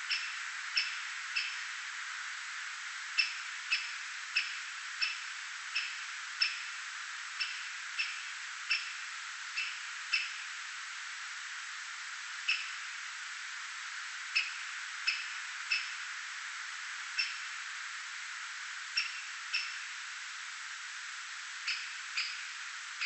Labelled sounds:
Great Spotted Woodpecker (Dendrocopos major)
- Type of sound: call